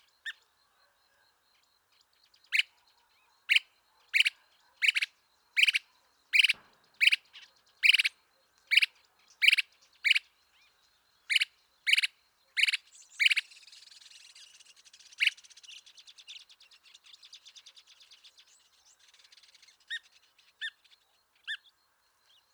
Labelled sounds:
Nutting's Flycatcher (Myiarchus nuttingi)
- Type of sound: call
- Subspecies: nuttingi
- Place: subida al mogote de humo San Agustín Etla, San Agustín Etla, Oaxaca, Mexico
- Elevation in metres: 1700
- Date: 2022-06-20 08:50